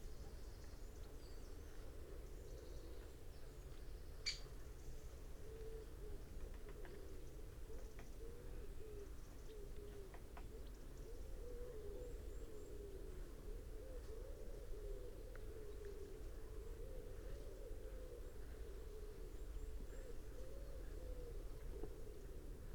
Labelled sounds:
Great Spotted Woodpecker (Dendrocopos major)
- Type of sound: call